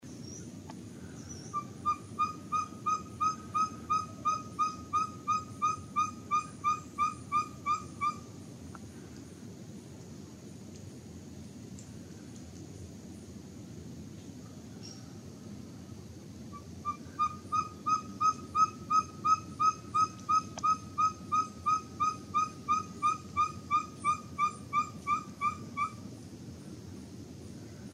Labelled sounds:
Ferruginous Pygmy Owl (Glaucidium brasilianum)
- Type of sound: song
- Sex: female
- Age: adult
- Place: Cadoz, Coqueiro Seco, Alagoas, Brazil
- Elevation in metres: 40
- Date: 2020-09-14 08:00